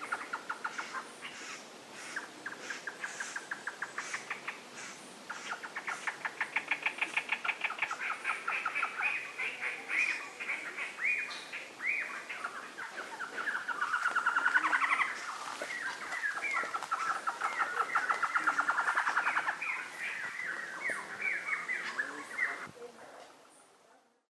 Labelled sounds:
Black-headed Trogon (Trogon melanocephalus)
- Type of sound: song